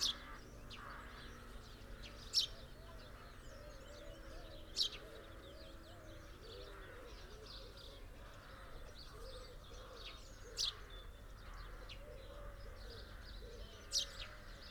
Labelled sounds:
Rook (Corvus frugilegus)